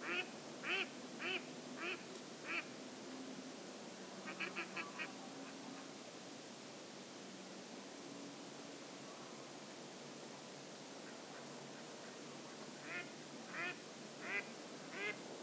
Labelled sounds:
Mallard (Anas platyrhynchos)